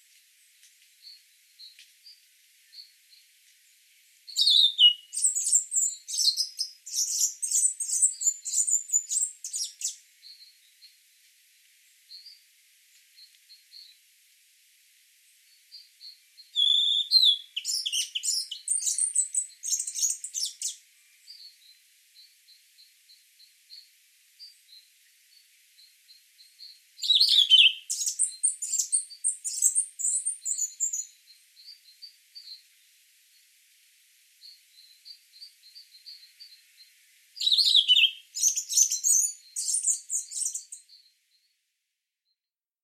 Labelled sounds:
Andean Slaty Thrush (Turdus nigriceps)
- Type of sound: song